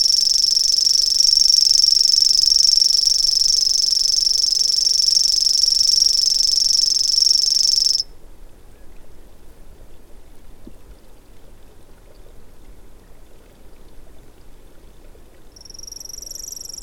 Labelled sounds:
Common Grasshopper Warbler (Locustella naevia)
- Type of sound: song